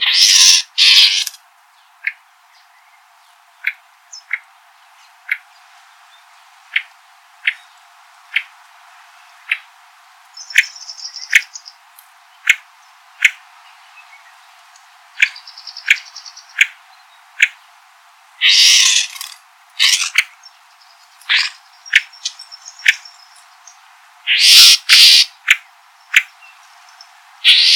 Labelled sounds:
Brown-crowned Tchagra (Tchagra australis)
- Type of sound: alarm call
- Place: City of Matlosana (near Hartbeesfontein), Southern DC, North West, South Africa
- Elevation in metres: 1400
- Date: 2021-03-09 09:30